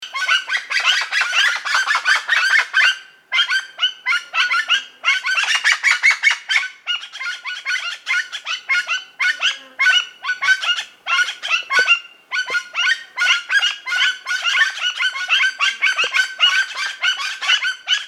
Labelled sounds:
Rufous-headed Chachalaca (Ortalis erythroptera)
- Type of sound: call
- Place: Jorupe NR, Loja, Ecuador
- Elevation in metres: 650
- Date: 2018-03-28